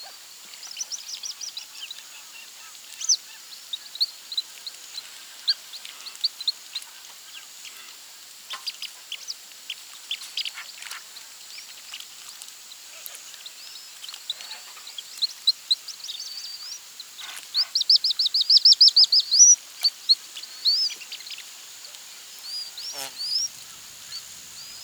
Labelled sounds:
Little Stint (Calidris minuta)
- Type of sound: flight call